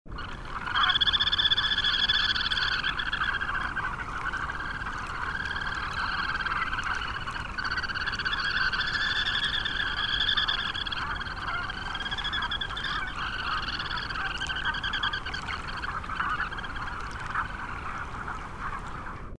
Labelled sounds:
Black Turnstone (Arenaria melanocephala)
- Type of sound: call, flight call
- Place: Samish Island, Skagit Co., WA, United States
- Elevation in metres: 10
- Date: 2009-12-26 9:30